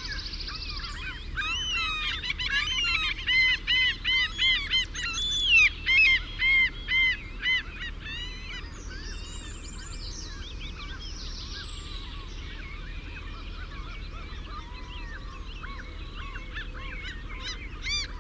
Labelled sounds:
Common Gull (Larus canus)